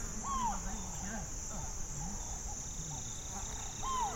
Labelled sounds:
Bare-faced Go-away-bird (Crinifer personatus)
- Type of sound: call
- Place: Manyoni, Singida, Tanzania
- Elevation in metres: 1400
- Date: 2014-06-14 18:00
- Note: human voice in the background